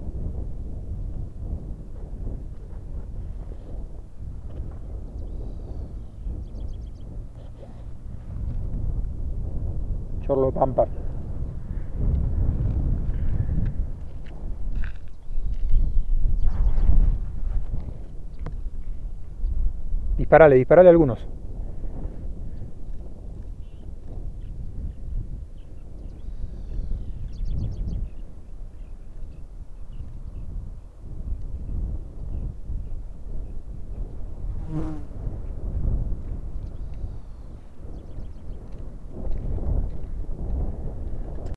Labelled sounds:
Puna Pipit (Anthus brevirostris)
- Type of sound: song